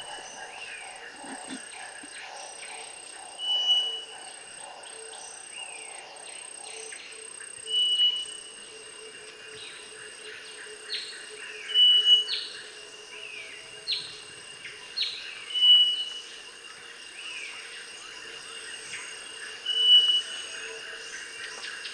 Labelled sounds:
Blackcap Illadopsis (Illadopsis cleaveri)
- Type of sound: song